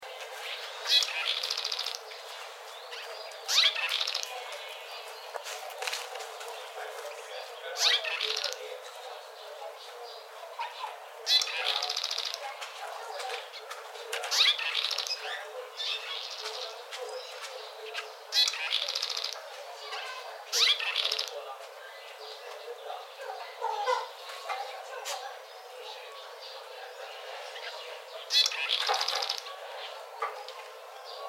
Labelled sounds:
Red-rumped Swallow (Cecropis daurica)
- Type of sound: song
- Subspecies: japonica
- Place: Qianqiao, Yingde, Qingyuan Shi, Guangdong Sheng, China
- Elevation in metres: 30
- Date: 2016-02-27 11:30